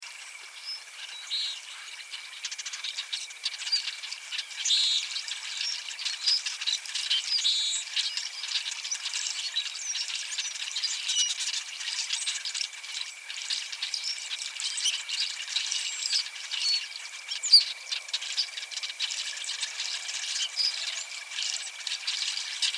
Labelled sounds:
Brewer's Blackbird (Euphagus cyanocephalus)
- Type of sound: call, song
- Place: Las Cienegas National Conservation Area (Empire Gulch), Pima County, Arizona, United States
- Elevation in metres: 1400
- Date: 2022-10-10 16:55